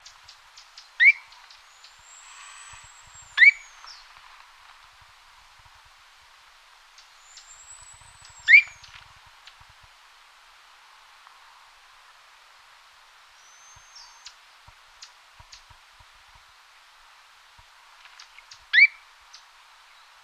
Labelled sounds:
Phainopepla (Phainopepla nitens)
- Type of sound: call
- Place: Anza-Borrego desert, CA, United States
- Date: 2007-02-20 07:15
- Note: ID certainty 100%. (Archiv. tape 500 side A track 456 seq. B)